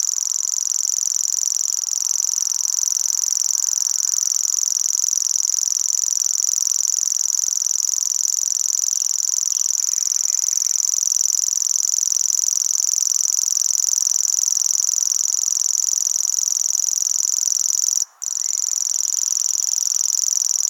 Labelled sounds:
Common Grasshopper Warbler (Locustella naevia)
- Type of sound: song